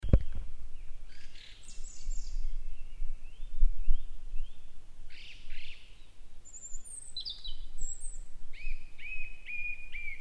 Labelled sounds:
Song Thrush (Turdus philomelos)
- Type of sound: song
- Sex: male
- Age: adult
- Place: Arudy, Pyrénées-Atlantiques, Nouvelle-Aquitaine, France
- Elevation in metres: 700
- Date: 2020-02-14 15:30
- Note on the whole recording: Bird singing in a fir-beech forest